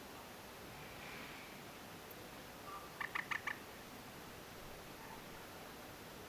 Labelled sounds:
Common Moorhen (Gallinula chloropus)
- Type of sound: call, nocturnal flight call, tttt call
- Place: Valencia city, Comunidad Valenciana, Spain
- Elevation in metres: 10
- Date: 2020-05-04 23:56